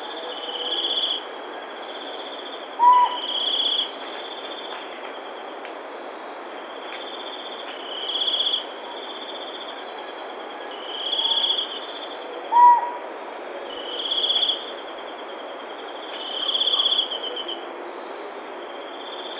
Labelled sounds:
Rinjani Scops Owl (Otus jolandae)
- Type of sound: song